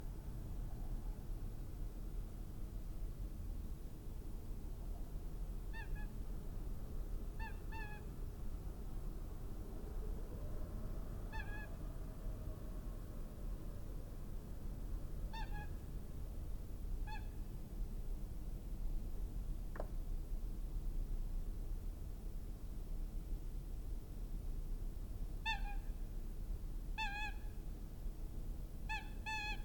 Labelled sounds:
Eurasian Coot (Fulica atra)
- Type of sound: flight call, nocturnal flight call
- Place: Kortrijk, West-Vlaanderen, Vlaanderen, Belgium
- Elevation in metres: 20
- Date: 2020-03-25 02:30